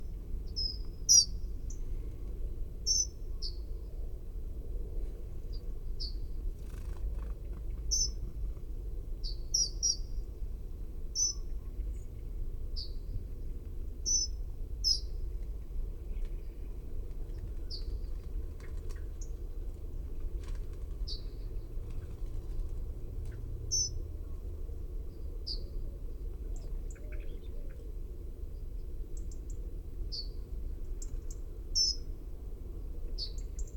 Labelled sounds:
Dunnock (Prunella modularis)
- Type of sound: call
- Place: Ryedale District (near Helperthorpe), North Yorkshire, England, United Kingdom
- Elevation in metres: 80
- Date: 2009-01-13
- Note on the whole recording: Dunnock calls ... not filtered ... parabolic ... recorded early morning ... background noise